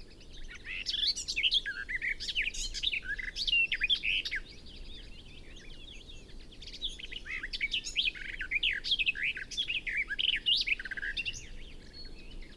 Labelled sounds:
Garden Warbler (Sylvia borin)
- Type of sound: song